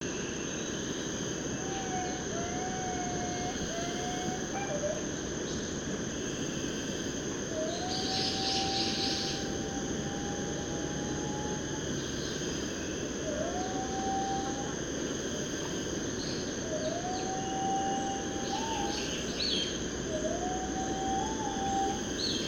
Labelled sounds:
Taiwan Green Pigeon (Treron formosae)
- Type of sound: song
- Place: Orchid Island, Taiwan
- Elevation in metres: 60
- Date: 2020-04-19 16:30